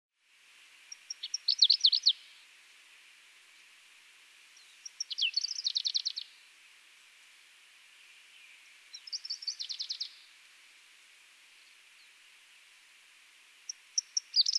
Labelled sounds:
Yellow-streaked Warbler (Phylloscopus armandii)